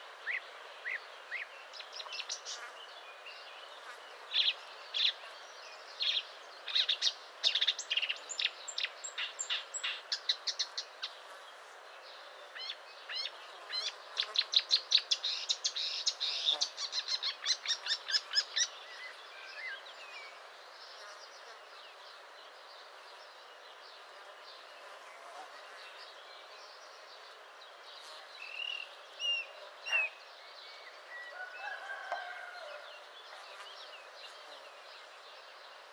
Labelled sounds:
Marsh Warbler (Acrocephalus palustris)
- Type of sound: song